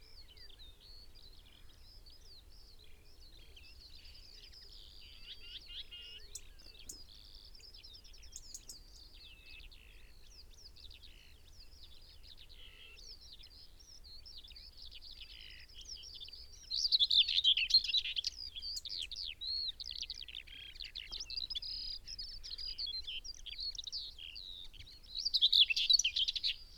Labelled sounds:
Common Whitethroat (Curruca communis)